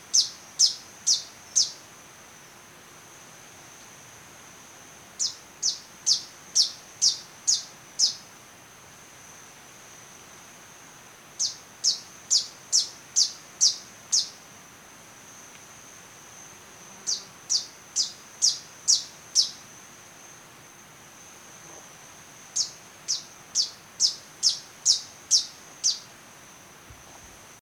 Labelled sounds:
Brown Violetear (Colibri delphinae)
- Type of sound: song